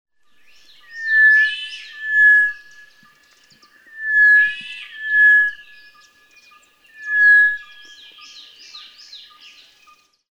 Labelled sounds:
Tropical Boubou (Laniarius major)
- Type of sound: song
- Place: Mutinondo Wilderness area, Northern Province, Zambia
- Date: 2016-09-13 06:30